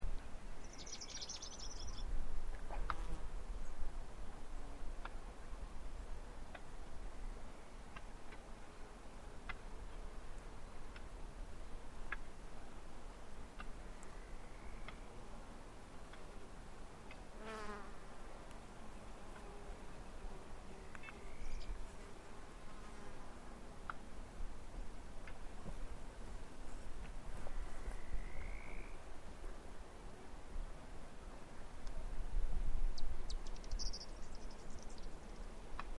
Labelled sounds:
Black-throated Flowerpiercer (Diglossa brunneiventris)
- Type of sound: song
- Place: Micuypampa, Peru
- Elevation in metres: 3500
- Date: 2011-05-12 12:26
- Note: same bird and rec session as XC120307